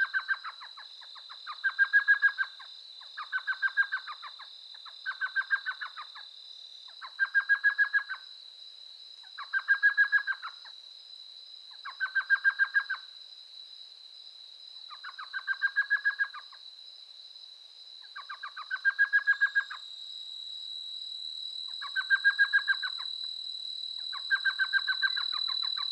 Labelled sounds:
Elf Owl (Micrathene whitneyi)